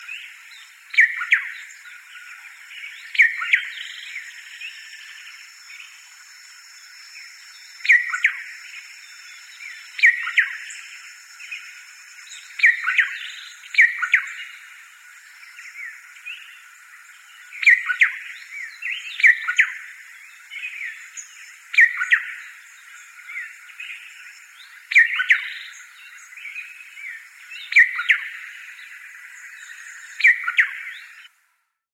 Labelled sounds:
Rosy Thrush-tanager (Rhodinocichla rosea)
- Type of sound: call
- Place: Metropolitan Natural Park, Panama City, Panama
- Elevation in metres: 100